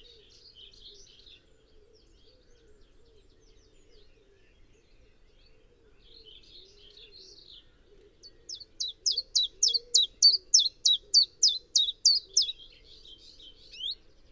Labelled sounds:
Common Chiffchaff (Phylloscopus collybita)
- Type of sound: call